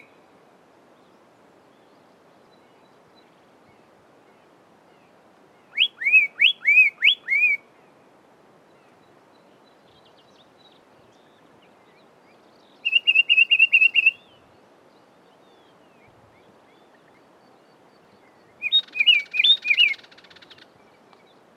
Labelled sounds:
Grey Tit (Melaniparus afer)
- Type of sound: song